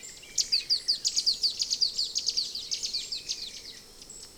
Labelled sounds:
Streak-capped Antwren (Terenura maculata)
- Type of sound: song
- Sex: male
- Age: adult
- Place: Jequié, Bahia, Brazil
- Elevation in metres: 900
- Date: 2023-02-03 08:45